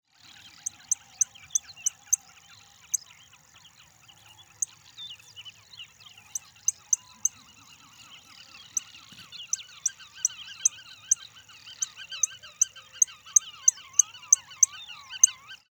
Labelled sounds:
Common Grasshopper Warbler (Locustella naevia)
- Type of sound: call
- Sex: male
- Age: adult
- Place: Biebrza and Narew Valley, Poland
- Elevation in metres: 110
- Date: 2019-05-11 06:00